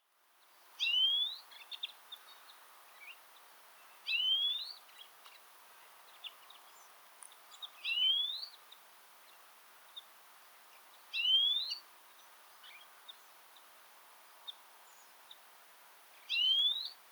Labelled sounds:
European Greenfinch (Chloris chloris)
- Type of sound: call, song
- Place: Clifton, Worcestershire, England, United Kingdom
- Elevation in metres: 10
- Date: 2022-07-21 07:15